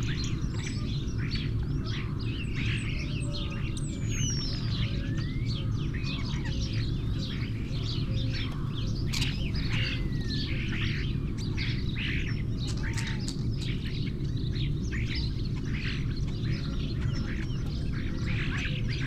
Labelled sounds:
Common Starling (Sturnus vulgaris)